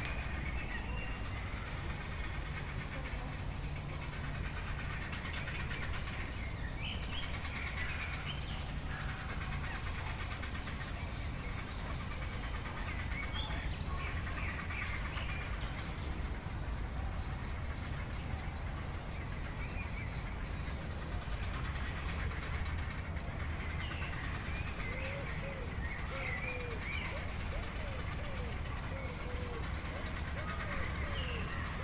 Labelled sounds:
Grey Heron (Ardea cinerea)